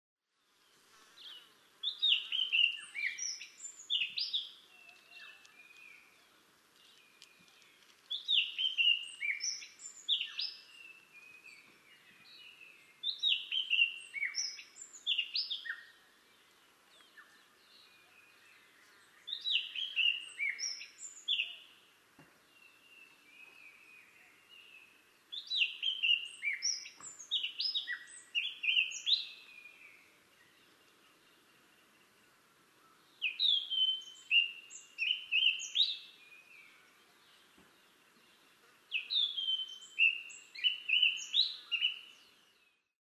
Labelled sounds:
Orange Ground Thrush (Geokichla gurneyi)
- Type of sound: song
- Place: Xumeni Forest, Kwazulu-Natal, South Africa
- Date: 2014-10-30 09:00